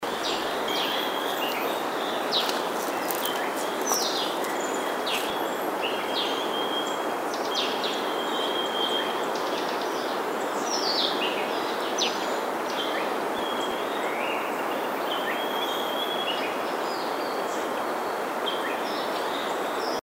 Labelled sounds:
Whiskered Yuhina (Yuhina flavicollis)
- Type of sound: call
- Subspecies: flavicollis
- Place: Wangdue Valley, Bhutan
- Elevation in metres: 1800
- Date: 2012-11-08 13:00
- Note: A large group moving through open forest next to the road with a group of Sibias